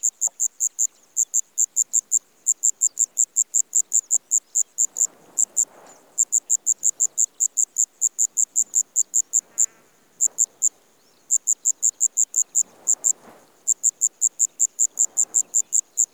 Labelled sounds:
Eumodicogryllus theryi
- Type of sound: calling song